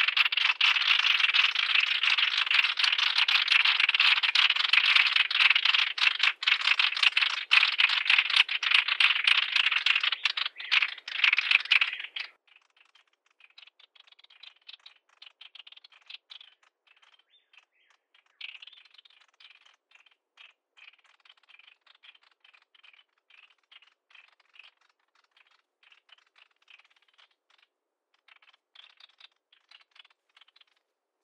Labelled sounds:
Plain-tailed Wren (Pheugopedius euophrys)
- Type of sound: call